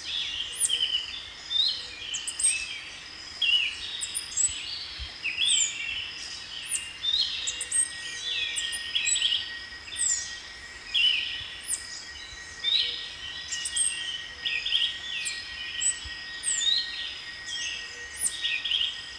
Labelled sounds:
Sierra Nevada Brushfinch (Arremon basilicus)
- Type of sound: song